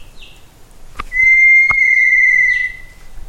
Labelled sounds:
Little Tinamou (Crypturellus soui)
- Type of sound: call
- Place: Las Gaviotas, Colombia
- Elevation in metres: 30
- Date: 2017-07-04 15:30